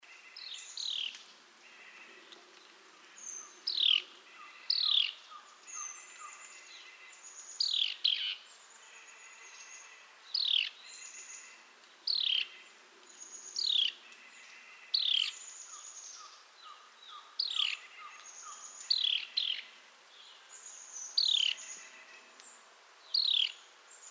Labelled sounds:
House Wren (Troglodytes aedon)
- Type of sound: call
- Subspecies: cahooni
- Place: Mesa El Campanero, Yécora, Sonora, Mexico
- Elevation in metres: 2000
- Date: 2013-08-16 09:47
- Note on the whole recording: 1st recording of this individual of two (XC338019)